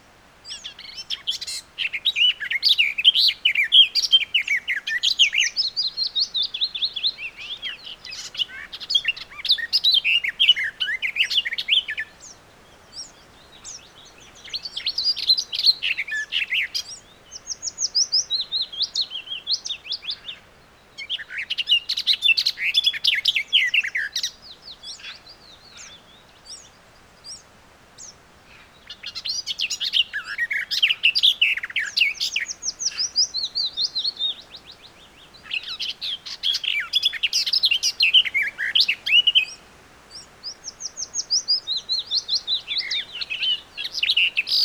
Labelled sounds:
Garden Warbler (Sylvia borin)